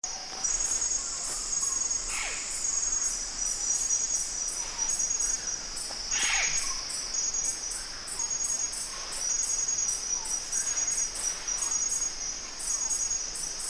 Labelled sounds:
Eclectus Parrot (Eclectus roratus)
- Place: South Waigeo, Kabupaten Raja Ampat, Papua Barat, Indonesia
- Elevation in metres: 140
- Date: 2022-10-19 07:30